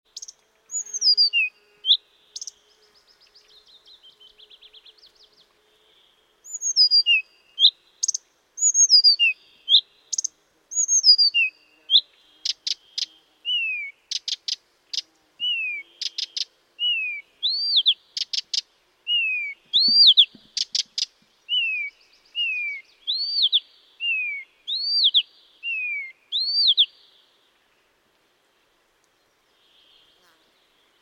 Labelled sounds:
Blyth's Reed Warbler (Acrocephalus dumetorum)
- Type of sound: song
- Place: Lierne, Trøndelag, Norway
- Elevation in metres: 360
- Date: 2020-06-19 20:30